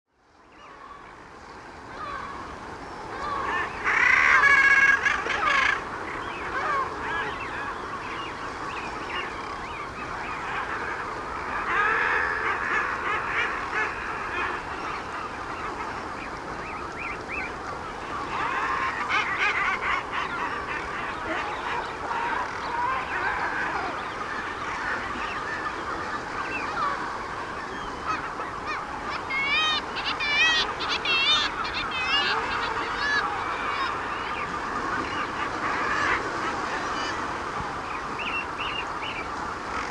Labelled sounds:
Common Murre (Uria aalge)
- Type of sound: adults, chicks ready to fledge
- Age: adult
- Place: Skomer, United Kingdom
- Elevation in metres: 0
- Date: 1983-07-03
- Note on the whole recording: from:"Some Skomer sounds", 2004, Rombout de Wijs. In 1982 and 1983 I was a research assistant on Skomer Island for counting, observing and ringing seabirds. In my spare time I made many pictures and also recoded sounds of several birds. The main purpose was to document the state of island life at that time, also enabling me to relive my stay (to some extent) in later years. Sound recordings were made with rather primitive means, two simple microphones mounted in the "focal point" of a plastic umbrella (used as a reflector), a Sony TCS-310 stereo cassette recorder and simple headphones. Only recently I decided to make them better available and therefore digitized them. From 3.5 hours of sounds I extracted this selection for audio cd